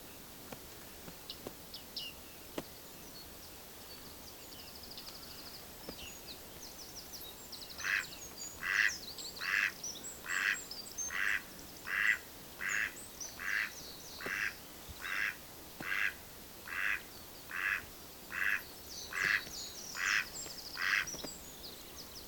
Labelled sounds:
Mallard (Anas platyrhynchos)